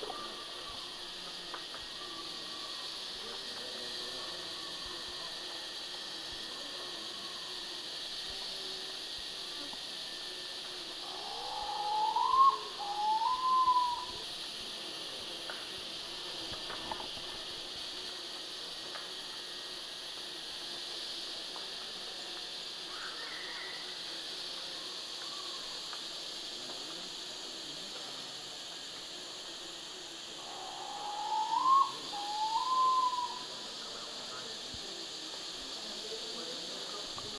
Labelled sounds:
North Moluccan Pitta (Erythropitta rufiventris)
- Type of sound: song